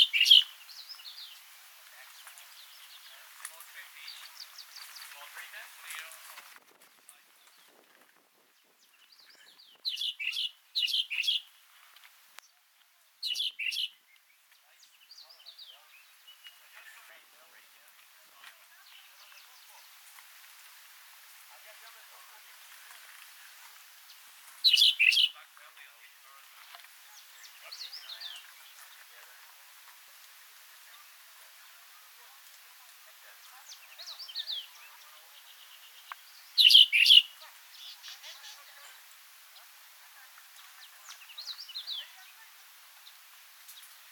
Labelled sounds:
Medium Ground Finch (Geospiza fortis)
- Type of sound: call